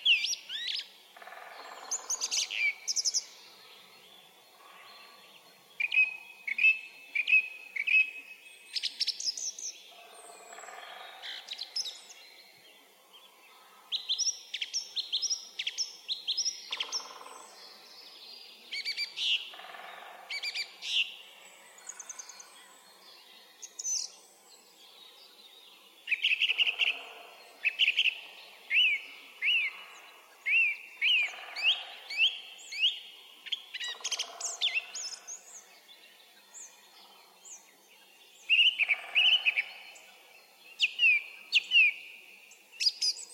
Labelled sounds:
Song Thrush (Turdus philomelos)
- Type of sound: call